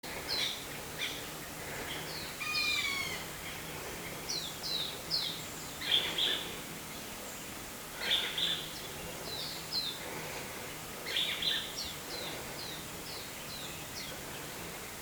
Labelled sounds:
Chestnut-flanked White-eye (Zosterops erythropleurus)
- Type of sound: flight call
- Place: Tatkon, Yamethin, Naypyidaw Union Territory, Myanmar
- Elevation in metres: 440
- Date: 2015-10-27 08:30